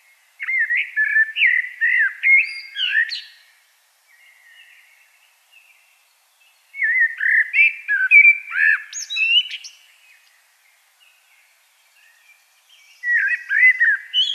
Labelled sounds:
Common Blackbird (Turdus merula)
- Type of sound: song